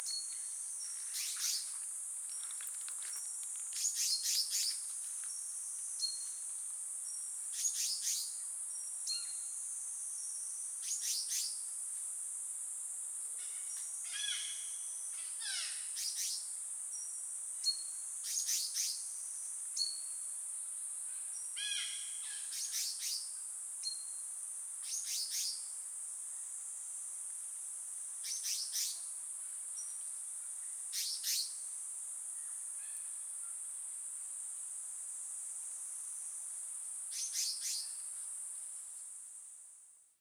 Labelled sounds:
Black-naped Monarch (Hypothymis azurea)
- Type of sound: call
- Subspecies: tytleri
- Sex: male
- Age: adult
- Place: Kala Pathar, Andaman and Nicobar Islands, India
- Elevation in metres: 80
- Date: 2022-12-16 13:00